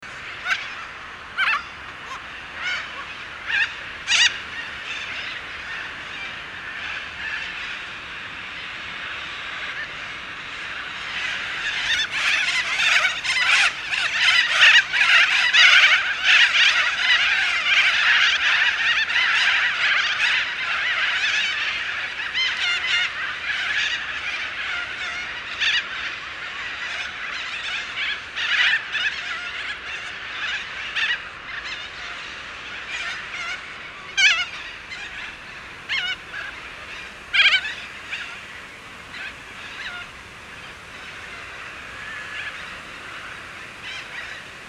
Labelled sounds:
Long-billed Corella (Cacatua tenuirostris)
- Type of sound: call
- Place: Echuca Regional Park, Echuca, Victoria, Australia
- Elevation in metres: 100
- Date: 2016-01-12 20:40
- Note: calls from a flock of at least 50 birds flying around a lake with tall trees ringing it